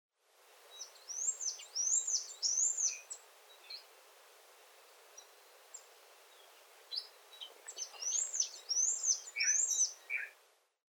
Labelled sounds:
Grey Penduline Tit (Anthoscopus caroli)
- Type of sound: song
- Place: Mutinondo Wilderness, Zambia
- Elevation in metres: 1100
- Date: 2009-03-22